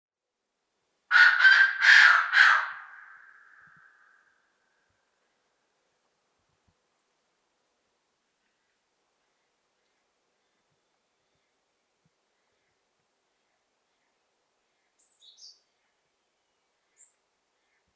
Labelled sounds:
Koklass Pheasant (Pucrasia macrolopha)
- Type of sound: call, territorial call
- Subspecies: xanthospila
- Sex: male
- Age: adult
- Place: Da'anshan, Beijing, Beijing Shi, China
- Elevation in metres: 900
- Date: 2021-02-25 09:10